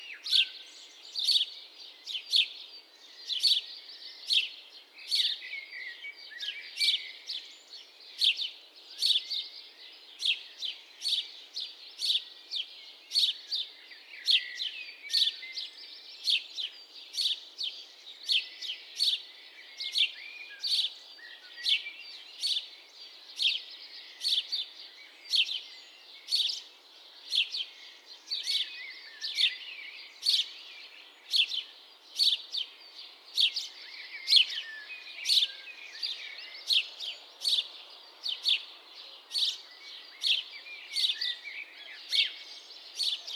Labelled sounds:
House Sparrow (Passer domesticus)
- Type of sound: call
- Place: Leszno, Leszno, wielkopolskie, Poland
- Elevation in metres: 100
- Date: 2020-05-17 04:25